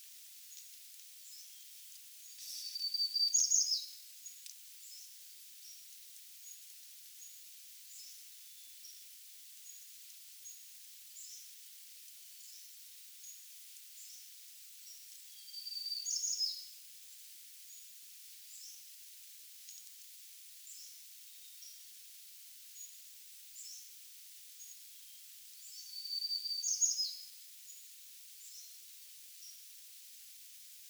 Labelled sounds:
Hermit Warbler (Setophaga occidentalis)
- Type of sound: song
- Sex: male
- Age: adult
- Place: Larch Mountain, Multnomah County, Oregon, United States
- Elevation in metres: 1000
- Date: 2019-06-08 09:30
- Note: Recorded with Android Kyocera phone. Adult male seen at eye-level. Same individual as XC663814